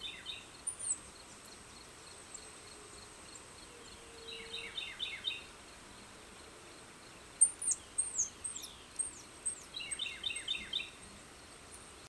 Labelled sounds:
Buff-bellied Hummingbird (Amazilia yucatanensis)
- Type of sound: song